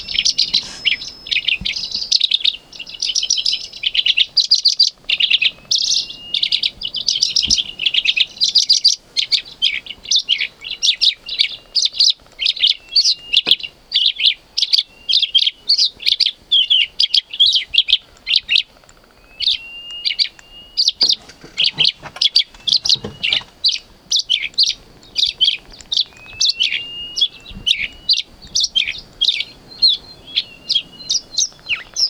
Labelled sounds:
Melodious Lark (Mirafra cheniana)